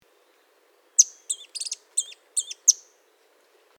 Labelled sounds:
Unadorned Flycatcher (Myiophobus inornatus)
- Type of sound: song
- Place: Abra Maruncunca, Puno, Peru
- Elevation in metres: 2050
- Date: 2009-11-08 07:00